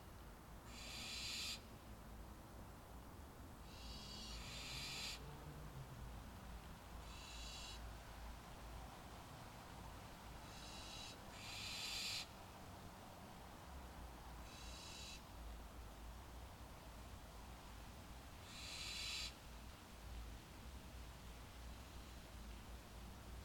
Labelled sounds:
Western Barn Owl (Tyto alba)